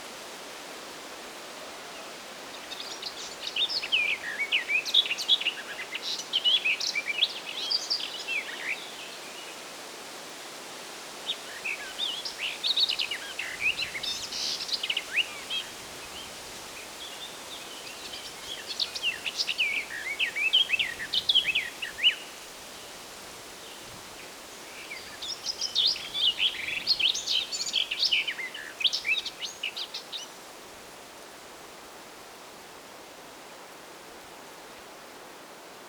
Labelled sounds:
Garden Warbler (Sylvia borin)